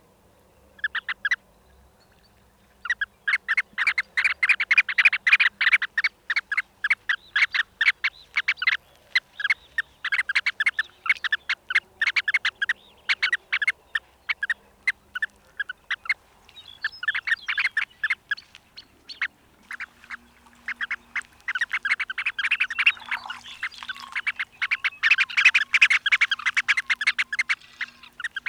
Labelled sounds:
Red Phalarope (Phalaropus fulicarius)
- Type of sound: call